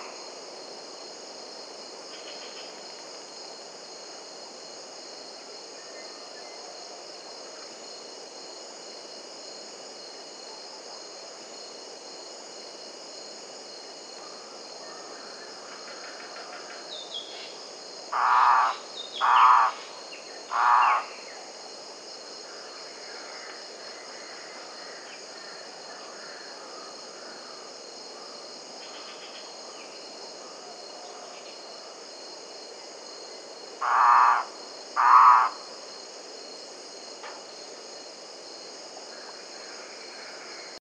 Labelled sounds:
Sunda Frogmouth (Batrachostomus cornutus)
- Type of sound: call